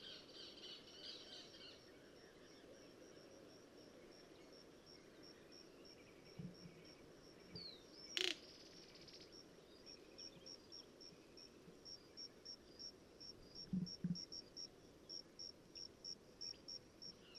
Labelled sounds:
Greater Roadrunner (Geococcyx californianus)
- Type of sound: bill rattle